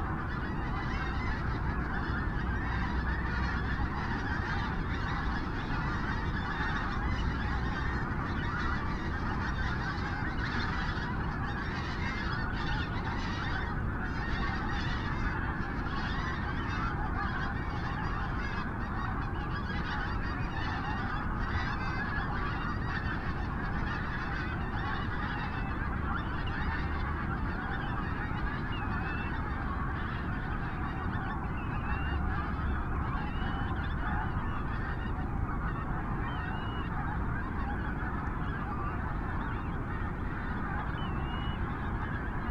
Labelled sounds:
Pink-footed Goose (Anser brachyrhynchus)